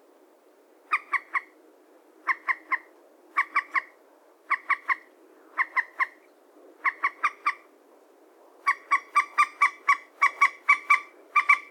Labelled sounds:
Common Moorhen (Gallinula chloropus)
- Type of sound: call